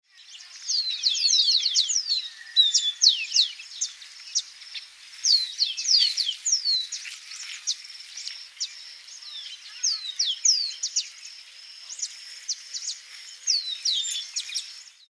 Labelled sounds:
Black-faced Canary (Crithagra capistrata)
- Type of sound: call
- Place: Kamfinsa Area, Copperbelt Province, Zambia
- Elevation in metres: 1200
- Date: 2020-06-09 08:45
- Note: Downslurred swee notes are BF. Group feeding on composite flowers at dambo edge. At least one male BF. Also Brimstone Canaries and Bronze Mannikin in group. Response to PB of similar calls